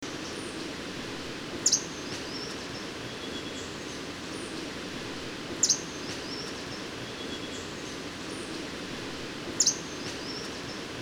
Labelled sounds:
Marble-faced Bristle Tyrant (Pogonotriccus ophthalmicus)
- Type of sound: call
- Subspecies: purus
- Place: Pico Guacamayo trail, Parque Nacional Henri Pittier, Venezuela
- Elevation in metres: 1700
- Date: 2009-02-09 08:00